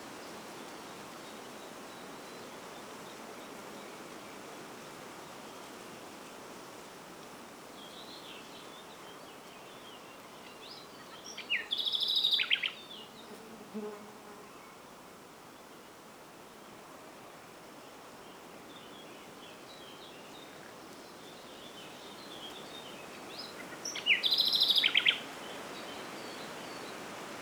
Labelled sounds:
Common Nightingale (Luscinia megarhynchos)
- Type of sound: song